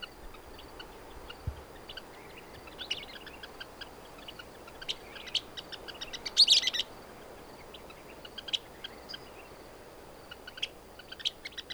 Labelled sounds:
Western Kingbird (Tyrannus verticalis)
- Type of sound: dawn song